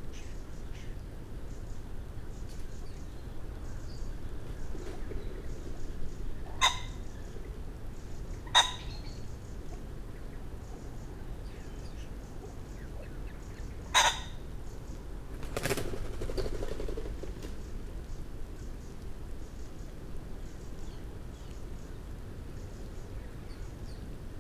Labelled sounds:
Common Pheasant (Phasianus colchicus)